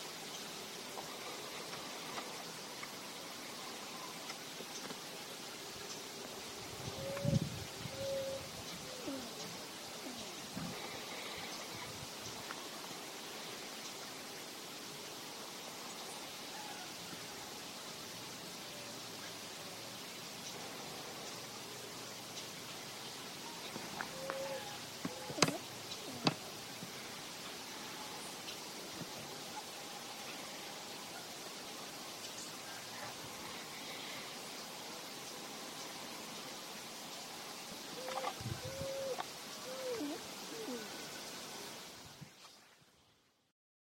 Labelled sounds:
Lesser Roadrunner (Geococcyx velox)
- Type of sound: song